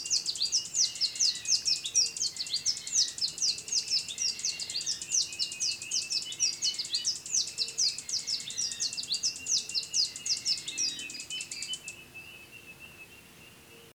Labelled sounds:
Yellow-crowned Whitestart (Myioborus flavivertex)